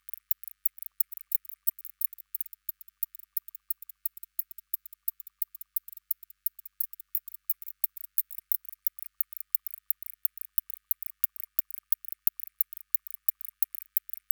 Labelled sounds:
Hvar Saw Bush-cricket (Barbitistes kaltenbachi)
- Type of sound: calling song